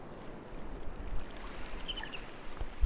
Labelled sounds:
Ruddy Turnstone (Arenaria interpres)
- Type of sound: flight call
- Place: Porto Covo, Sines, Setúbal, Portugal
- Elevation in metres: 10
- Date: 2020-09-05 11:00